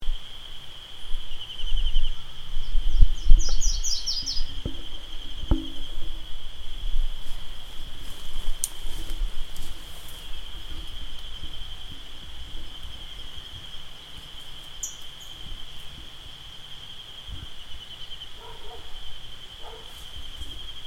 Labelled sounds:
Slate-throated Whitestart (Myioborus miniatus)
- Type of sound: song
- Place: Andes, Heliconia, Antioquia, Colombia
- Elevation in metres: 1900
- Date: 2017-07-02 07:00
- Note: I saw a pair (probably breeding) on forest interior at understory. Recording distance was 10 meters